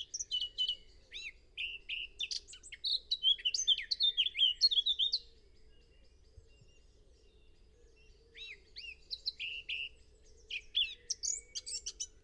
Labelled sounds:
Eurasian Blackcap (Sylvia atricapilla)
- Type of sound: song